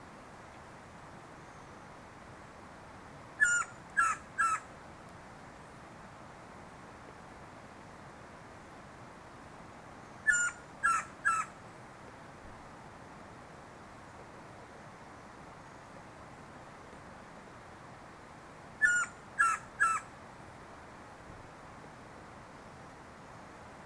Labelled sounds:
Red-and-white Antpitta (Grallaria erythroleuca)
- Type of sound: song
- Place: near KM51, above Rocotal, Pilcopata Road, dpto. Cusco, Peru
- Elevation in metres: 2350
- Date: 2011-08-13 09:27
- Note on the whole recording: After playback. Distance to mic. 4m